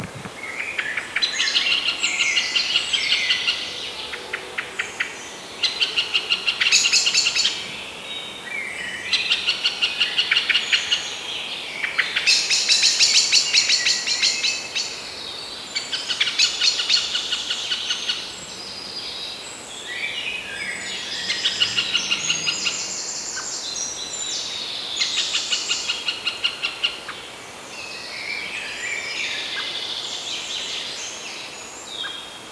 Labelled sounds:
Middle Spotted Woodpecker (Dendrocoptes medius)
- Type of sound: call
- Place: Belgrad Ormanı, Istanbul, Turkey
- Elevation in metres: 90
- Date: 2020-06-06 20:00
- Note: Evening calls of blackbirds mix up with the call of the Middle Spotted